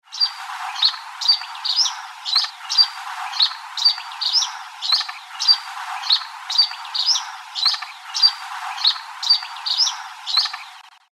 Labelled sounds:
Grey-hooded Sierra Finch (Phrygilus gayi)
- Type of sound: song
- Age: adult
- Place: Curacaví, Melipilla, Región Metropolitana, Chile
- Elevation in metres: 440
- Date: 2020-12-06 11:00
- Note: minor